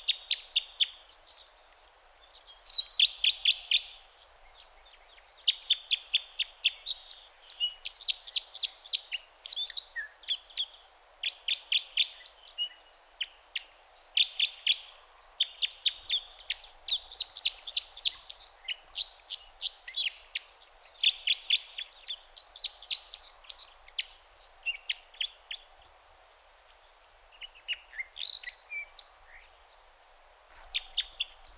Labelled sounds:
Red Crossbill (Loxia curvirostra)
- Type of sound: song